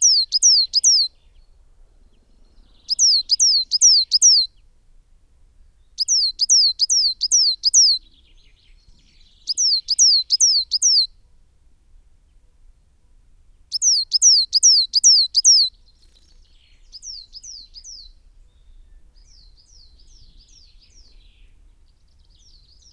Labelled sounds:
Coal Tit (Periparus ater)
- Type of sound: song